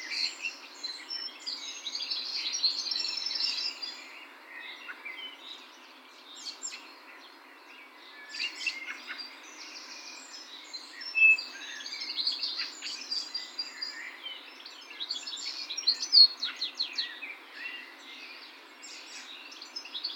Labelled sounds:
European Goldfinch (Carduelis carduelis)